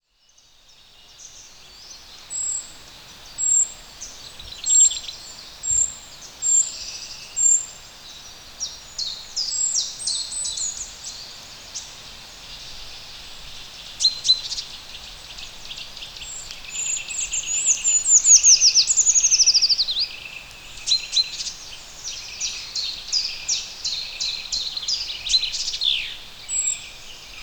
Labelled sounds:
Eurasian Treecreeper (Certhia familiaris)
- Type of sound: call, song
- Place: Viborg, Viborg Municipality, Central Denmark Region, Denmark
- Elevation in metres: 20
- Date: 2024-04-01 08:56